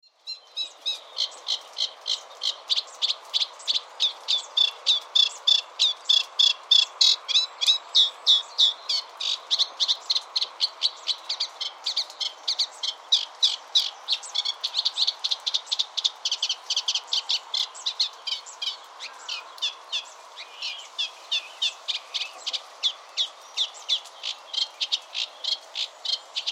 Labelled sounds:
Eurasian Reed Warbler (Acrocephalus scirpaceus)
- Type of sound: song
- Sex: male
- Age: adult
- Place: Paseo das Telleiras, Catoira, Pontevedra, Galicia, Spain
- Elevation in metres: 0
- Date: 2022-06-09 13:00